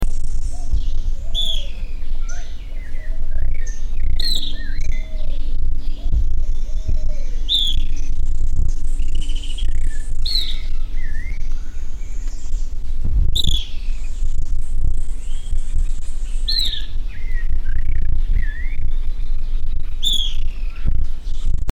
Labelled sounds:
Grey-breasted Flycatcher (Lathrotriccus griseipectus)
- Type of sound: song
- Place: Cerro Blanco Reserva, Guayas, Ecuador
- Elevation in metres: 200
- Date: 2007-02-04 10:00